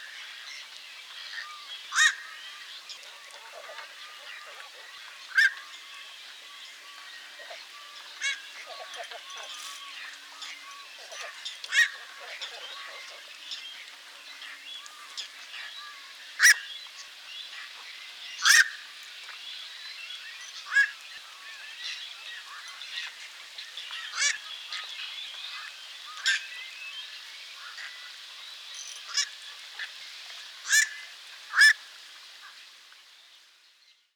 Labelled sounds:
Black-crowned Night Heron (Nycticorax nycticorax)